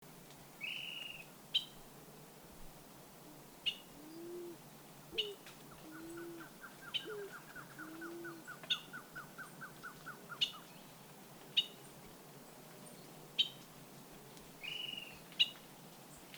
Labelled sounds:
Short-crested Flycatcher (Myiarchus ferox)
- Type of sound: song
- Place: Conde, State of Bahia, Brazil
- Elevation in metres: 100
- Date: 2014-02-02 06:00
- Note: FCF749-750 - Fonoteca Casa da Floresta